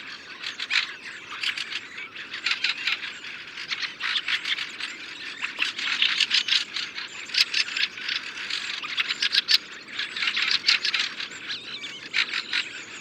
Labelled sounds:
Fieldfare (Turdus pilaris)